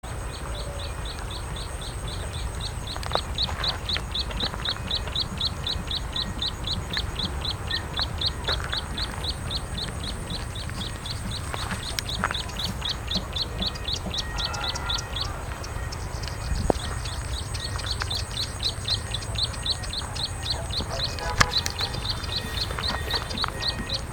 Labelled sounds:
Plain Prinia (Prinia inornata)
- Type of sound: call
- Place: tp. Nha Trang, Khánh Hòa, Vietnam
- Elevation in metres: 240
- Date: 2016-01-09 08:00